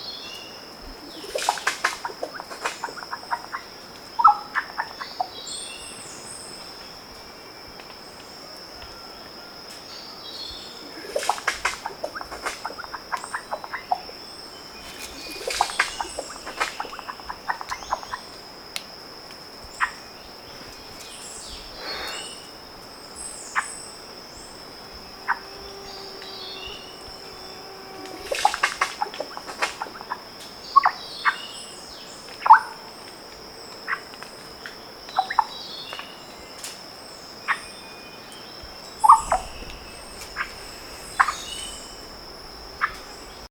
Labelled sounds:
Chestnut-headed Oropendola (Psarocolius wagleri)
- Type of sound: call